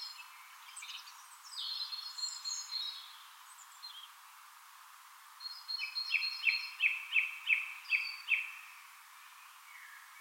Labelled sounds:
Song Thrush (Turdus philomelos)
- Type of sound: song